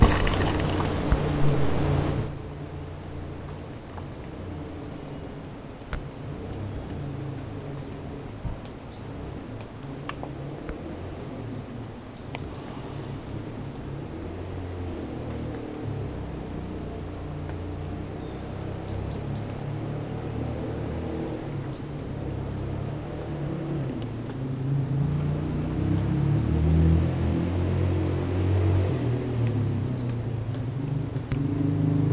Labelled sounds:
Wrenthrush (Zeledonia coronata)
- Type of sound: song
- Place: Las Nubes NP trail, Panama
- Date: 2009-08-19
- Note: track T2278